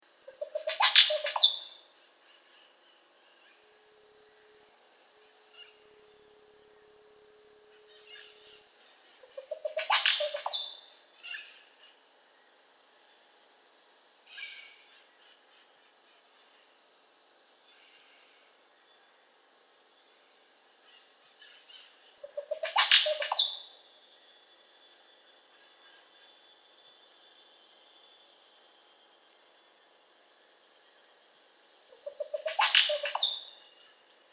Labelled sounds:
Dusky-green Oropendola (Psarocolius atrovirens)
- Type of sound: song
- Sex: male
- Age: adult
- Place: Refugio Volcanes, Samaipata, Florida, Santa Cruz Department, Bolivia
- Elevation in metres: 1000
- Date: 2021-11-23 11:12
- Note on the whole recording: not seen; high inside forest